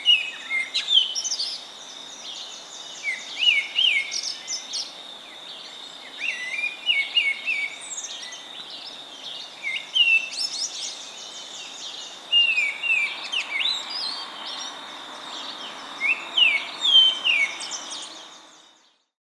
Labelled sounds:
Great Thrush (Turdus fuscater)
- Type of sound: dawn song